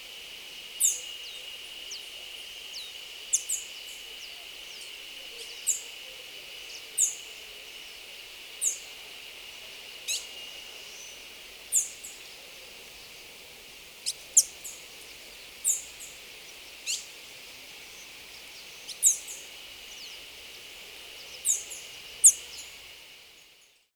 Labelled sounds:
Green-headed Tanager (Tangara seledon)